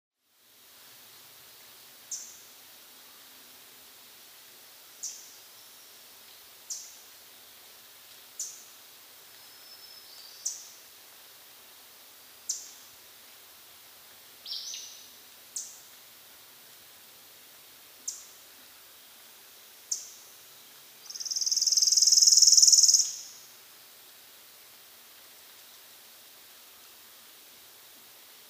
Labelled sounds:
Worm-eating Warbler (Helmitheros vermivorum)
- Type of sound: call, song
- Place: Great Smoky Mountains National Park, Rich Mountain Road, Blount County, Tennessee, United States
- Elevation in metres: 650
- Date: 2015-06-09 06:11